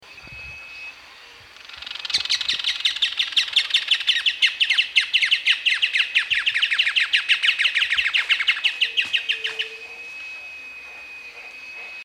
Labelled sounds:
Grey-crested Cacholote (Pseudoseisura unirufa)
- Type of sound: song
- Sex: female, male
- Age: adult
- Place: Pousada Piuval, Transpantaneira km 12, Poconé, MT, Brazil
- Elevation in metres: 120
- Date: 2020-11-04 08:00